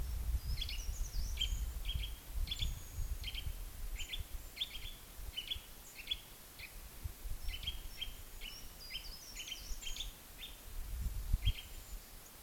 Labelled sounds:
Eurasian Nuthatch (Sitta europaea)
- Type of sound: call
- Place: Léguevin, Haute-Garonne, Occitanie, France
- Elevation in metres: 200
- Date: 2021-02-11 12:51